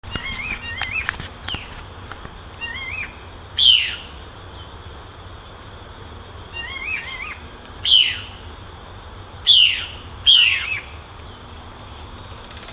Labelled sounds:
Spectacled Thrush (Turdus nudigenis)
- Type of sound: song
- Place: Puerto Lopez, Rio Humea (meta), Colombia
- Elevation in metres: 100
- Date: 2010-10-11 06:11